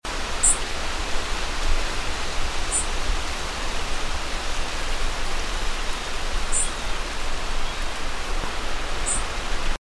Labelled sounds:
Lincoln's Sparrow (Melospiza lincolnii)